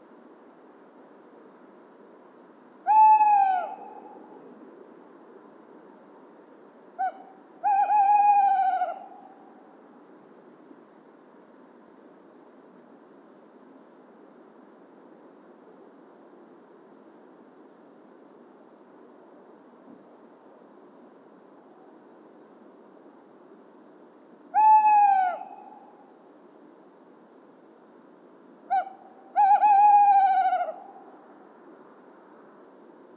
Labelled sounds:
Tawny Owl (Strix aluco)
- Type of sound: song